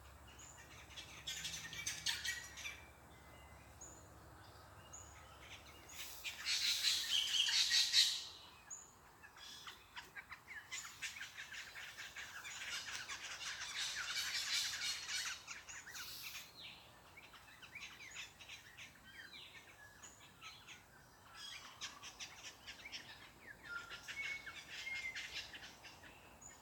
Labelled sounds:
Spangled Drongo (Dicrurus bracteatus)
- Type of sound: call
- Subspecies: bracteatus
- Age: adult
- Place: Aspley, Brisbane City, Queensland, Australia
- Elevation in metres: 30
- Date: 2019-11-15 07:06
- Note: three birds interacting